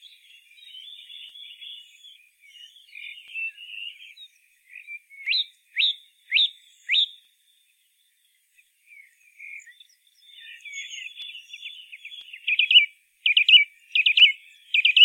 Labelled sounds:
Song Thrush (Turdus philomelos)
- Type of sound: song